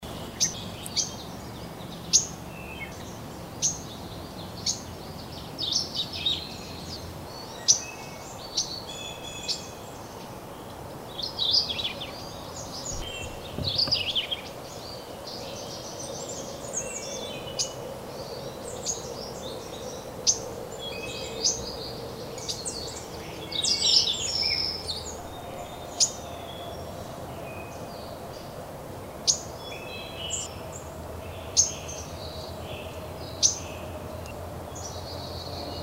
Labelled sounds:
Mourning Warbler (Geothlypis philadelphia)
- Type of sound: call, song
- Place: Cove Lake State Park, Caryville, Tenessee, United States
- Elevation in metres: 100
- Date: 2010-05-09
- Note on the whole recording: Not often found at this location but some years during spring migration